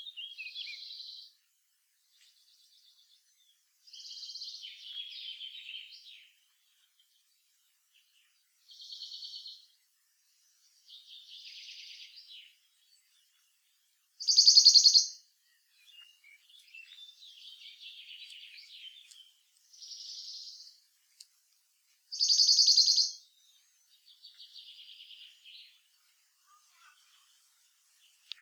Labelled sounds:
Western Bonelli's Warbler (Phylloscopus bonelli)
- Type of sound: song